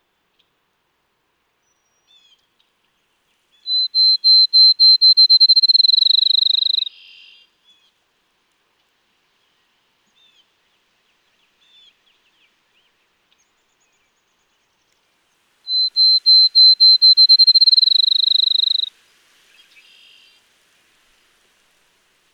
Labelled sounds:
Field Sparrow (Spizella pusilla)
- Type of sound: song